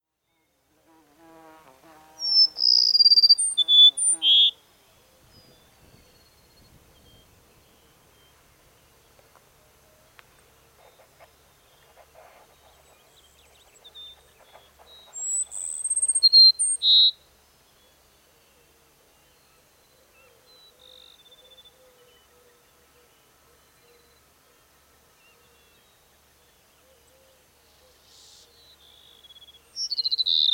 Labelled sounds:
Cassin's Sparrow (Peucaea cassinii)
- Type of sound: flight call, song
- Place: Near Rodeo, Hidalgo County, New Mexico, United States
- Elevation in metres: 1300
- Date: 2015-08-05 06:30